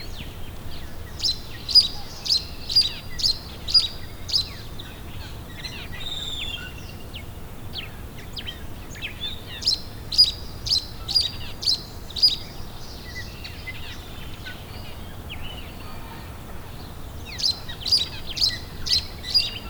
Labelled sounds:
Patagonian Sierra Finch (Phrygilus patagonicus)
- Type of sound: song
- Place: Vichuquén, Curicó, Maule, Chile
- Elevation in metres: 50
- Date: 2019-11-18 09:00